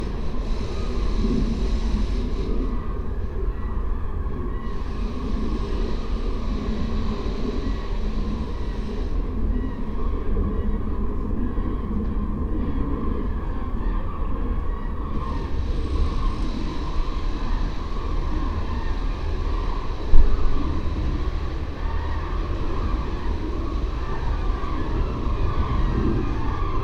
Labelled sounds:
Common Crane (Grus grus)
- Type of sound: flight call, nocturnal flight call
- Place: Leno, Provincia di Brescia, Lombardia, Italy
- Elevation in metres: 70
- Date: 2024-02-24 18:30